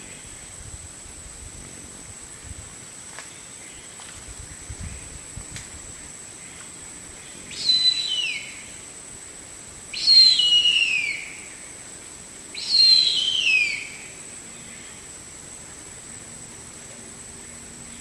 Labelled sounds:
Harpy Eagle (Harpia harpyja)
- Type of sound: alarm call